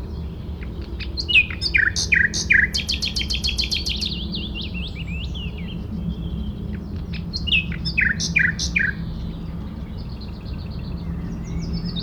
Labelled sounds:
Common Nightingale (Luscinia megarhynchos)
- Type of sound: song